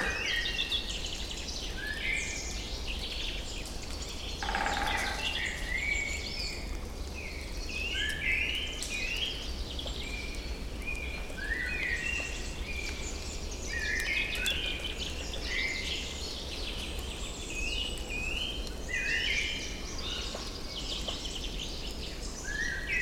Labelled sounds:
Great Spotted Woodpecker (Dendrocopos major)